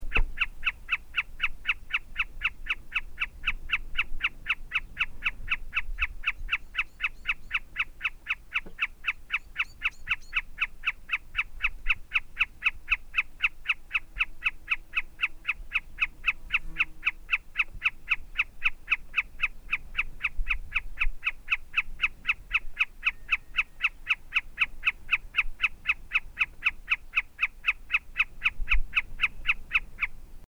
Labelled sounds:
Common Snipe (Gallinago gallinago)
- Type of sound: call
- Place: Houbie, Shetland Islands, Scotland, United Kingdom
- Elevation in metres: 20
- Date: 2022-06-04 18:00